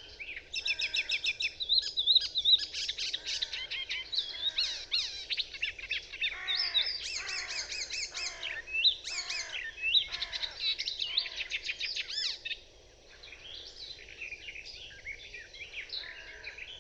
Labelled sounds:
Icterine Warbler (Hippolais icterina)
- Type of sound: song